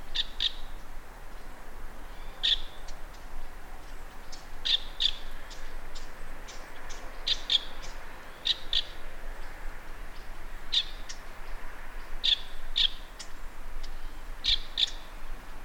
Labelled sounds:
Virginia Rail (Rallus limicola)
- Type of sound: call